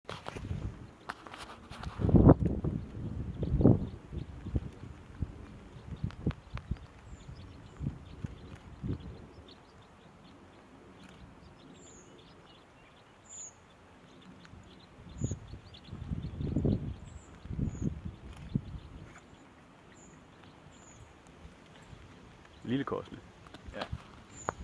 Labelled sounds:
Red Crossbill (Loxia curvirostra)
- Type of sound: flight call
- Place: Hals, Aalborg Municipality, North Denmark Region, Denmark
- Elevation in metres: 3
- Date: 2017-10-07 09:00